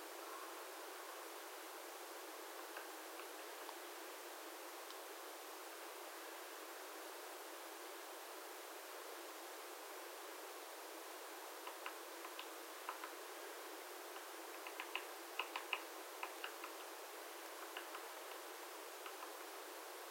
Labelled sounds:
Great Spotted Woodpecker (Dendrocopos major)
- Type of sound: drumming